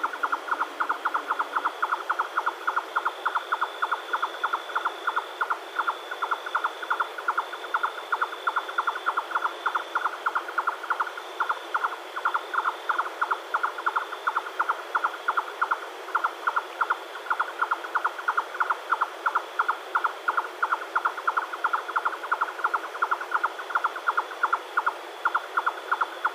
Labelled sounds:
Red-necked Nightjar (Caprimulgus ruficollis)
- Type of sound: song